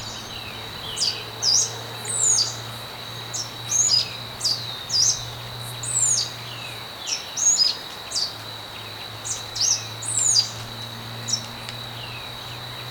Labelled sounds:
White-naped Brushfinch (Atlapetes albinucha)
- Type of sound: dawn song